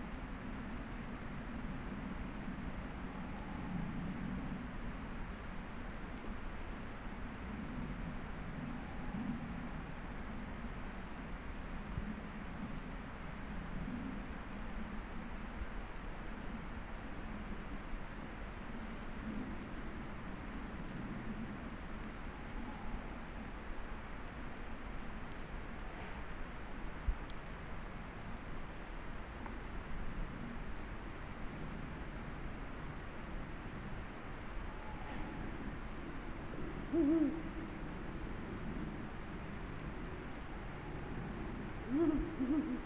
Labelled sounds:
Ural Owl (Strix uralensis)